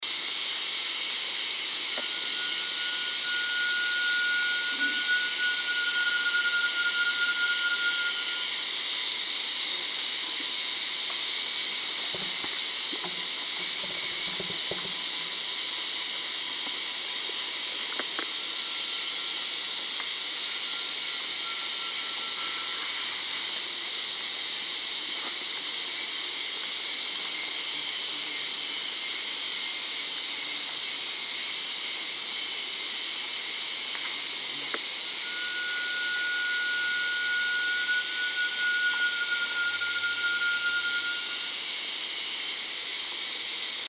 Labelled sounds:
Brazilian Tinamou (Crypturellus strigulosus)
- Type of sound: song
- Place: Cristalino Jungle Lodge, MT, Brazil
- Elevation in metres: 260
- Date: 2000-09-12 11:42